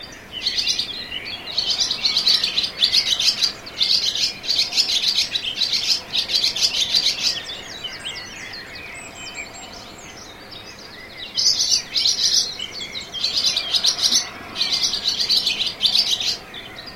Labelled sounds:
Barn Swallow (Hirundo rustica)
- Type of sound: song
- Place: Hamois, Namur, Wallonie, Belgium
- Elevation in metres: 260
- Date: 2019-06-30 04:30